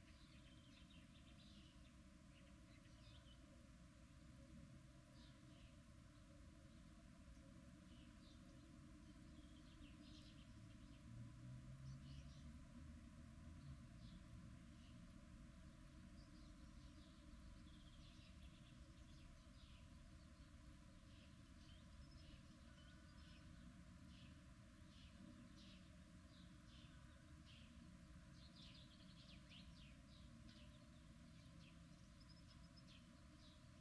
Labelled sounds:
Song Thrush (Turdus philomelos)
- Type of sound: song